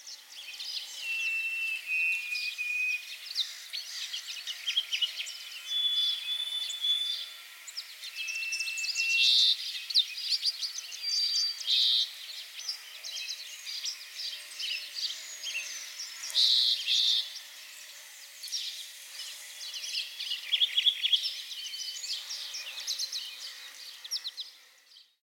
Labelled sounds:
Harris's Sparrow (Zonotrichia querula)